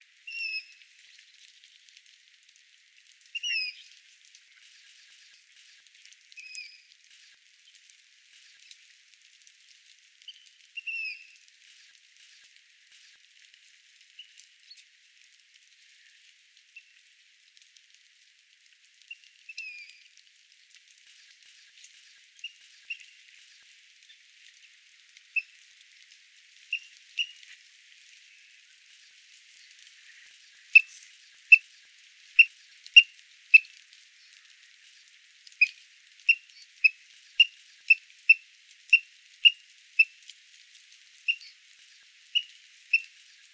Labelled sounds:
Water Rail (Rallus aquaticus)
- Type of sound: alarm call, call
- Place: Padule di Scarlino, Grosseto, Italy
- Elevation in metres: 0
- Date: 2016-02-13 09:00